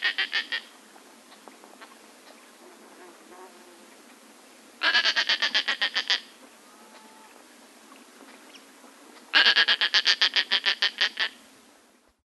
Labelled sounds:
Snail Kite (Rostrhamus sociabilis)
- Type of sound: call